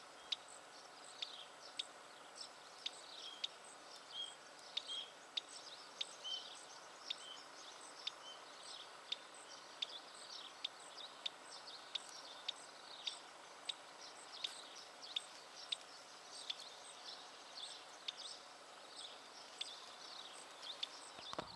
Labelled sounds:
Striated Grassbird (Megalurus palustris)
- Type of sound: call
- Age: adult
- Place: Penampang District (near Donggongon), Bahagian Pantai Barat, Sabah, Malaysia
- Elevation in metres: 0
- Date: 2023-03-29 09:54
- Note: The bird was making a ticking call perched on a electrical pole